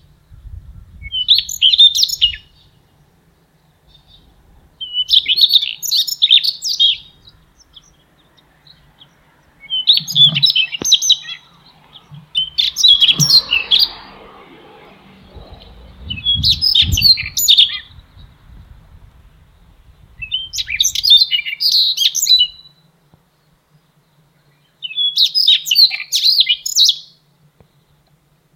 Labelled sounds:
Siberian Rubythroat (Calliope calliope)
- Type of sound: song